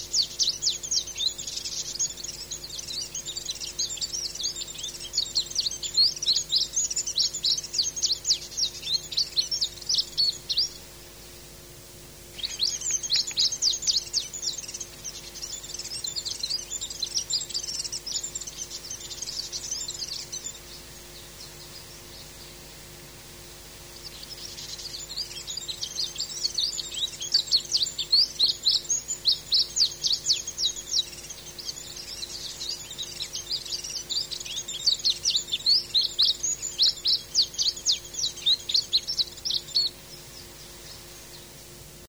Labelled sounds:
Citrine Warbler (Myiothlypis luteoviridis)